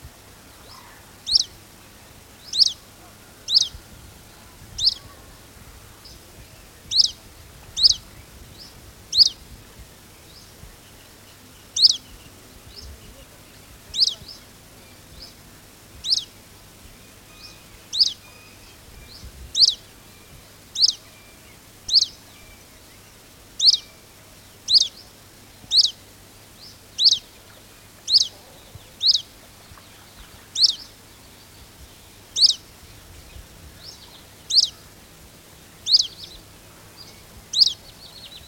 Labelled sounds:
Hume's Leaf Warbler (Phylloscopus humei)
- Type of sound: call
- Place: Jatoli Ghana, Bharatpur, Rajasthan, India
- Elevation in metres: 180
- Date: 1986-02-11 09:45
- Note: One a few m away in acacia tree along access road behind Shanti Kutir